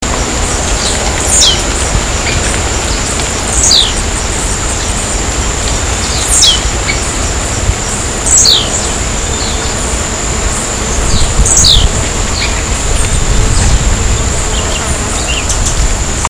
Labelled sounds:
Blue-black Grassquit (Volatinia jacarina)
- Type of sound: song
- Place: Dianópolis, Tocantins State, Brazil
- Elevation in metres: 600
- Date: 2008-05-19 15:30